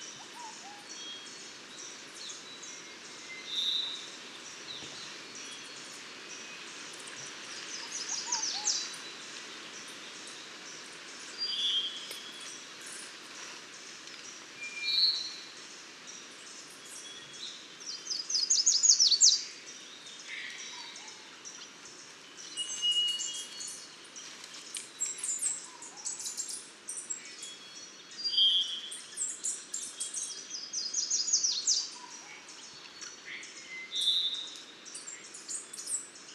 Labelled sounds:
Slate-throated Whitestart (Myioborus miniatus)
- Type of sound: song